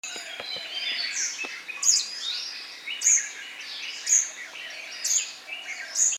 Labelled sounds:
Greenish Warbler (Phylloscopus trochiloides)
- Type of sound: call
- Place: am India gujarat, India
- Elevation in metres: 9
- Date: 2010-12-21 9:00